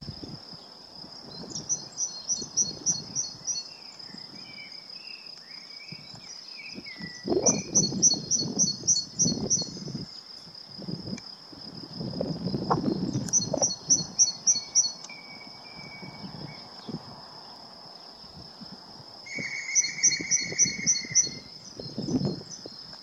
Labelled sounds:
Great Tit (Parus major)
- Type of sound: call
- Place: Rio Douro, Cabeceiras de Basto, Braga, Portugal
- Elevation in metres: 420
- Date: 2019-05-01 08:30
- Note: amplified to -3.0db and wind noise reduction fields and forest clear sky Not sure if one of the background bird is a T. merula